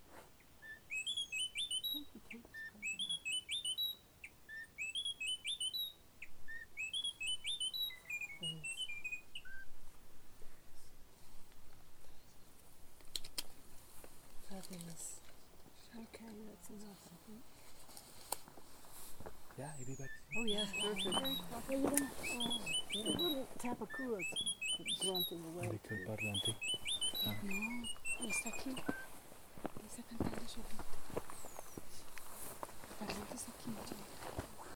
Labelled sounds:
Munchique Wood Wren (Henicorhina negreti)